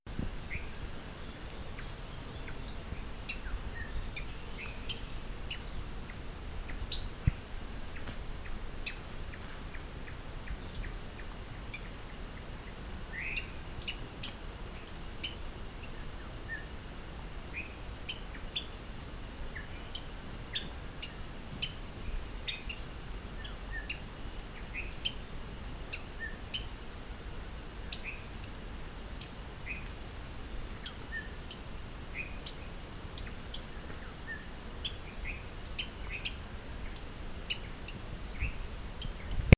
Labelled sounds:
Common Bush Tanager (Chlorospingus flavopectus)
- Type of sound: song
- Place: Fortuna Forest Reserve, Chiriquí, Panama
- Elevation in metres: 1000
- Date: 2017-05-01 09:00
- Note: The little squeaky notes are from Common Bush Tanagers foraging overhead